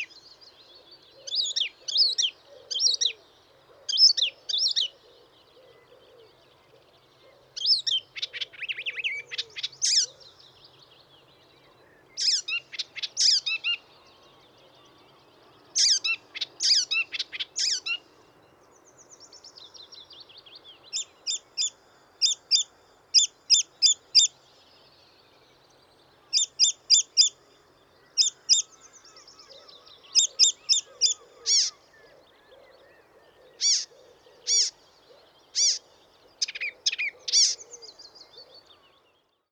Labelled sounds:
Icterine Warbler (Hippolais icterina)
- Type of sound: song